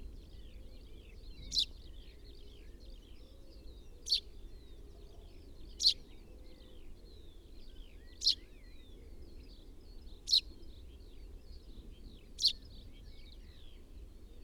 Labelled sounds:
Common Chaffinch (Fringilla coelebs)
- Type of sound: call